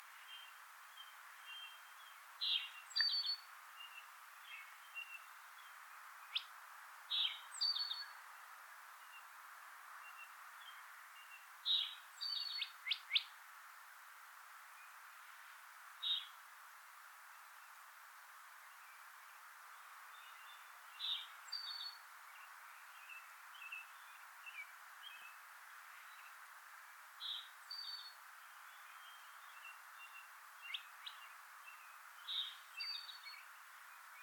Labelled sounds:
Eastern Towhee (Pipilo erythrophthalmus)
- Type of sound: call
- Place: Bowie Nature Park, Fairview, Williamson County, Tennessee, United States
- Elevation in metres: 260
- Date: 2019-04-01 17:30